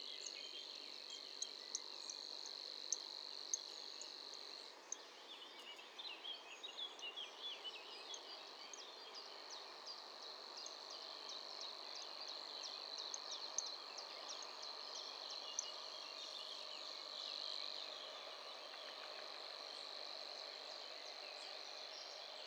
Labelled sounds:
Common Grasshopper Warbler (Locustella naevia)